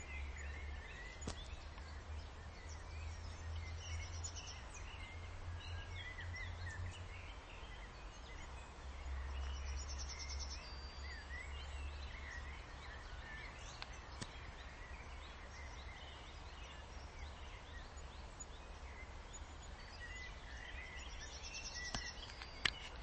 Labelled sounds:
Yellowhammer (Emberiza citrinella)
- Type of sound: song
- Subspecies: citrinella
- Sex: male
- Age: adult
- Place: Gmina Kęty (near Kęty), Powiat oświęcimski, Małopolskie, Poland
- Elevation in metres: 280
- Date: 2021-05-01 19:30